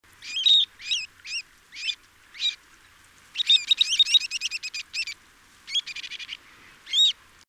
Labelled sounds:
Dunlin (Calidris alpina)
- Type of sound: call
- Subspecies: alpina
- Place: Gmina Stegna, Nowy Dwór Gdański County, Pomeranian Voivodeship, Poland
- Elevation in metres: 0
- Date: 2015-09-20 14:00
- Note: Social calls - aggression - high level excitement developing in to aggression 0:03.28 with head down/tail up and wing spread on approach